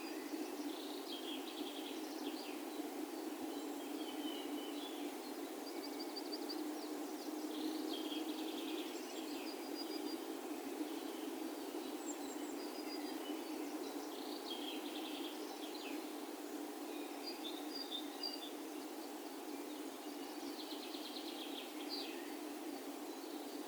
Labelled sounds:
European Robin (Erithacus rubecula)
- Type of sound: song